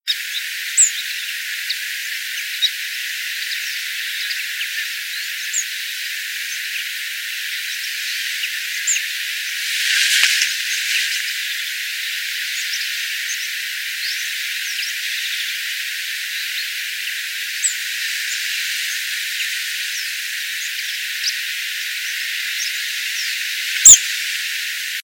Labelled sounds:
Olive-backed Pipit (Anthus hodgsoni)
- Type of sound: flight call
- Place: Gedser, Kroghage, Denmark
- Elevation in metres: 3
- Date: 2017-10-18 08:19